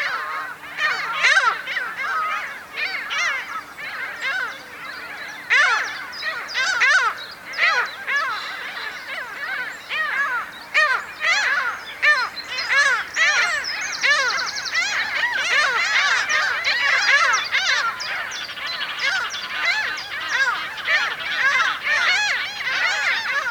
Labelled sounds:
Mediterranean Gull (Ichthyaetus melanocephalus)
- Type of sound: flight call